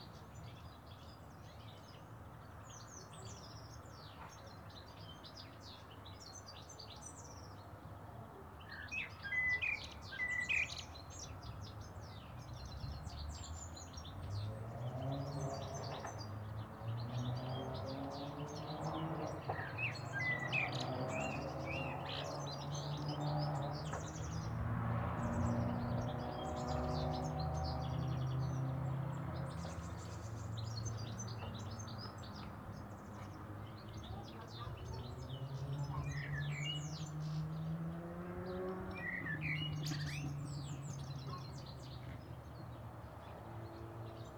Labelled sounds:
Common Blackbird (Turdus merula)
- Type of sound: song